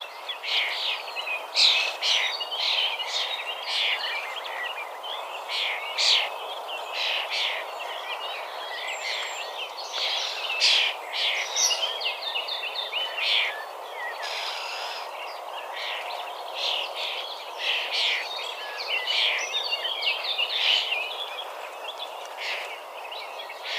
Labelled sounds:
Common Starling (Sturnus vulgaris)
- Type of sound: call
- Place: Augsburg, Hugenotten Weg, Germany
- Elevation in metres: 500
- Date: 2014-05-15 06:30
- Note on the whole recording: a flock of 8 birds - at a open area in mixed forest